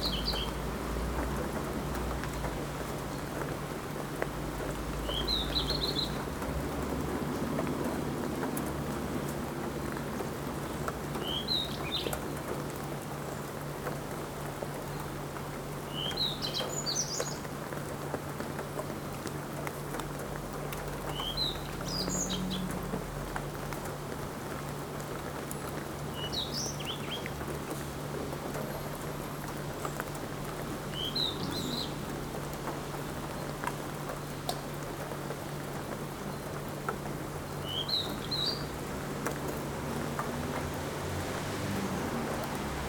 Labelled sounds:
Common Redstart (Phoenicurus phoenicurus)
- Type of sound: song